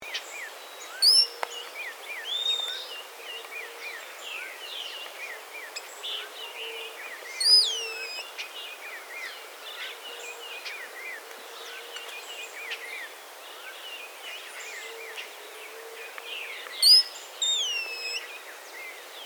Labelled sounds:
One-colored Becard (Pachyramphus homochrous)
- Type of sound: song
- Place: Jorupe reserve, east of Macará, Loja, Ecuador
- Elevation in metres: 600
- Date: 2007-12-17 09:00